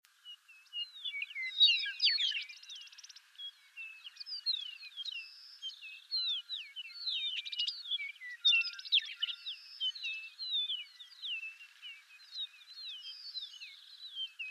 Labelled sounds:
Western Meadowlark (Sturnella neglecta)
- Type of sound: call, song
- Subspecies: neglecta
- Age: adult
- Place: San Bernardino National Wildlife Refuge, Cochise County, Arizona, United States
- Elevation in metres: 1100
- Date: 2020-03-07 07:05
- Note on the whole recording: intervals altered at 0:40, 2:49, 4:46, and 7:47; flock of 30+ wintering birds, visually more Western than Eastern but limited sampling; vocally, many Eastern, not expected here in such numbers; on weedy flats with few shrubs and some open ground; large portion also filed under S. magna